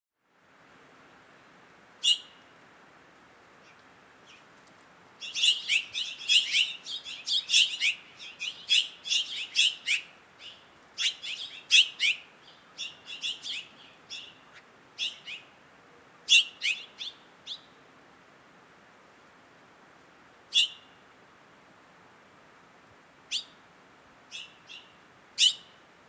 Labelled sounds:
Mexican Jay (Aphelocoma wollweberi)
- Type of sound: call
- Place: Upper Cave Creek, Chiricahua Mountains, Cochise County, Arizona, United States
- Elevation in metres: 1700
- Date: 2015-03-31 10:09